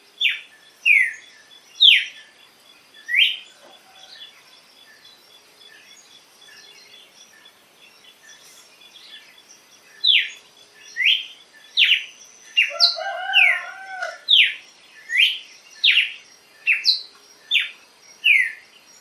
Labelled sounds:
Red-cowled Cardinal (Paroaria dominicana)
- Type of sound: song